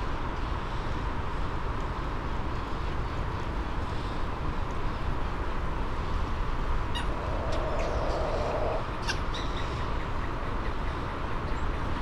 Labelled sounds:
Bonin Petrel (Pterodroma hypoleuca)